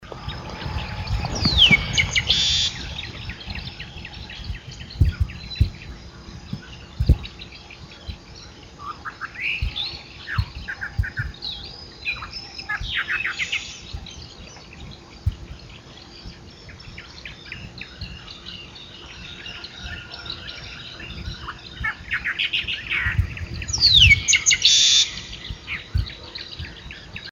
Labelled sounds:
Peruvian Meadowlark (Leistes bellicosus)
- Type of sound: song
- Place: Refugio de Vida Silvestre Laquipampa, Peru
- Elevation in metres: 300
- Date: 2008-07-12 06:00